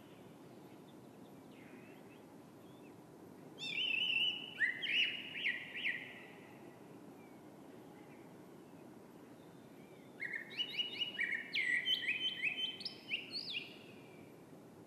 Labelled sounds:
Chinese Blackbird (Turdus mandarinus)